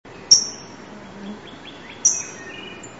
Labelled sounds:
Prothonotary Warbler (Protonotaria citrea)
- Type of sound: call
- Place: Dot & Brooks Evert Trail, Burlington County, NJ, United States
- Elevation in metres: 15
- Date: 2005-04-11
- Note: metallic sounding contact call